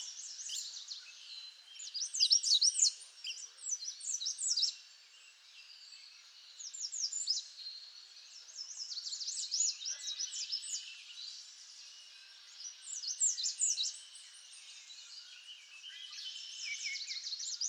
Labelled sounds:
American Redstart (Setophaga ruticilla)
- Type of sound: subsong